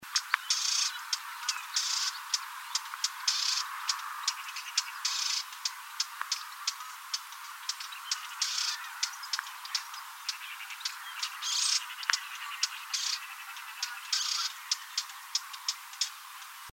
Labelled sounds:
Eurasian Blackcap (Sylvia atricapilla)
- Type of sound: alarm call
- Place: Ervedal, Avis, Portalegre, Portugal
- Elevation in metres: 200
- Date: 2018-12-12 09:00